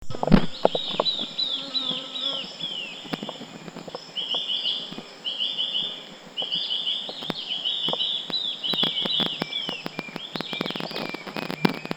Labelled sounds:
Dusky-capped Woodcreeper (Lepidocolaptes fuscicapillus)
- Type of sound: song
- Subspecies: fuscicapillus
- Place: Cujubim, Rondônia, Brazil
- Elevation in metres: 110
- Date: 2014-11-08 06:30
- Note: FCF1182 - Fonoteca Casa da Floresta